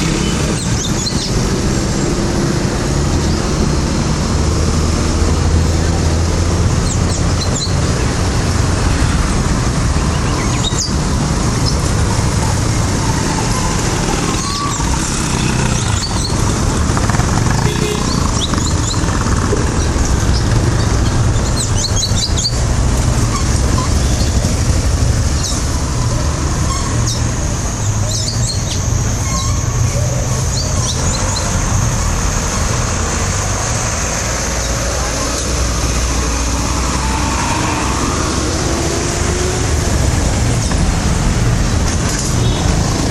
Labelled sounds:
Carib Grackle (Quiscalus lugubris)
- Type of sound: song